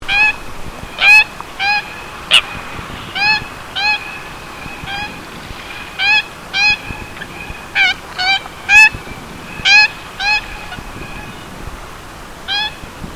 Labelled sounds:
Eurasian Coot (Fulica atra)
- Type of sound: call
- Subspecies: lugubris
- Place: Anderson Lake, Freeport, Snow Mts, Papua, Indonesia
- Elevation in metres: 3750
- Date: 2000-08-03 10:30
- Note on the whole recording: ssp:novaeguinea included in lugubris, WPV